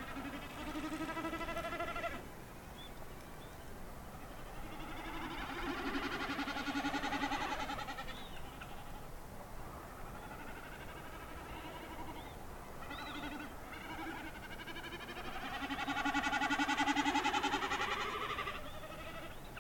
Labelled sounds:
Common Snipe (Gallinago gallinago)